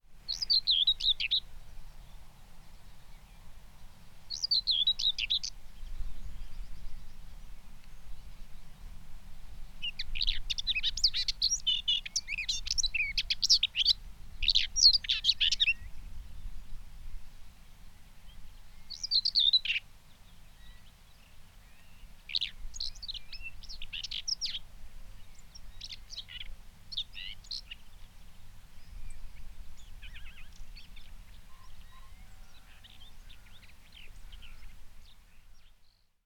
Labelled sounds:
Common Whitethroat (Curruca communis)
- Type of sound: song
- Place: Trendlebere Down, Dartmoor, Devon, United Kingdom
- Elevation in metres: 135
- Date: 2012-05-13
- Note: Longer song phrase from bird in flight